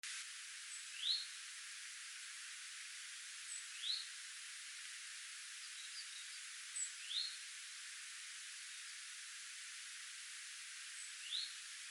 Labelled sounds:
Great Tit (Parus major)
- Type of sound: call
- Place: Siebentischwald, Augsburg, Bavarian Swabia, Bavaria, Germany
- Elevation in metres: 500
- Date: 2017-02-18 14:00